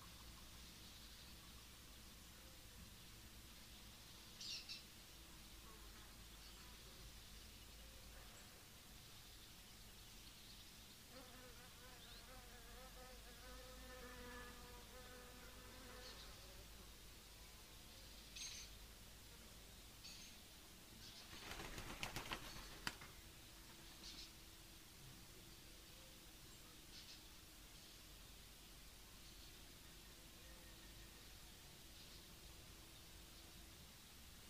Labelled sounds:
Lesser Kestrel (Falco naumanni)